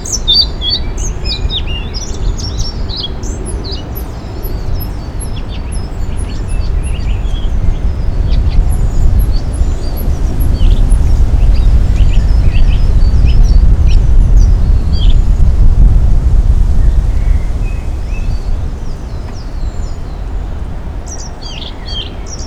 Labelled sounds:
European Pied Flycatcher (Ficedula hypoleuca)
- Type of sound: song